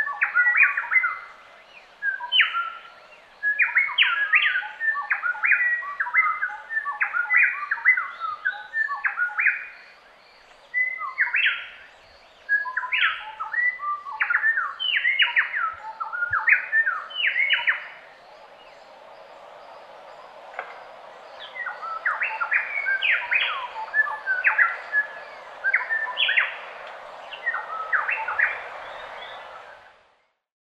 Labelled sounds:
Whiskered Wren (Pheugopedius mystacalis)
- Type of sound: song